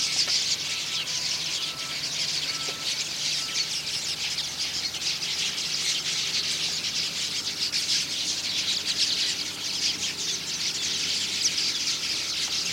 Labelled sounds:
Red-billed Quelea (Quelea quelea)
- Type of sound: call
- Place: Mamusa Local Municipality, Bophirima, North West, South Africa
- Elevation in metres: 1300
- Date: 2021-04-09 14:00